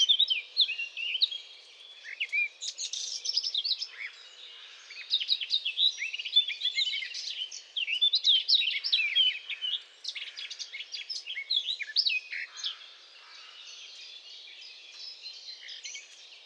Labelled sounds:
Eurasian Blackcap (Sylvia atricapilla)